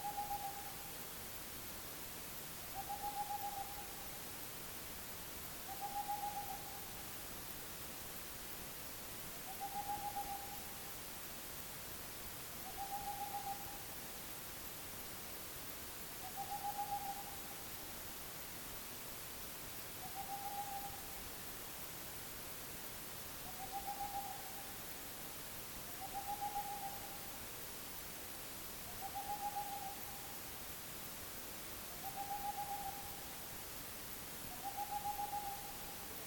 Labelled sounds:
Boreal Owl (Aegolius funereus)
- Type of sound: song